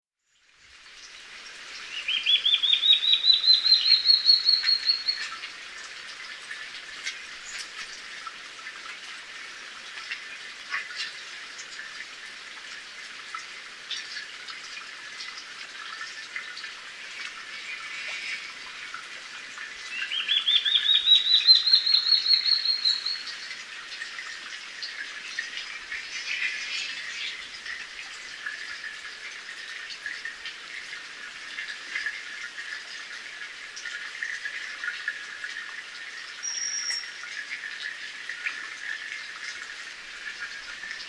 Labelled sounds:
Crescent-faced Antpitta (Grallaricula lineifrons)
- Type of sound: song
- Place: Nevada del Ruiz, Caldas/Tolima border region, Colombia
- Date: 2011-02-10 08:00